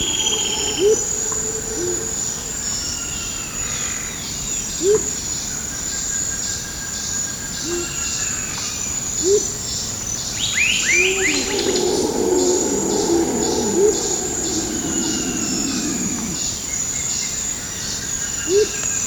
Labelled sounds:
Red-billed Scythebill (Campylorhamphus trochilirostris)
- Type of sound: dawn song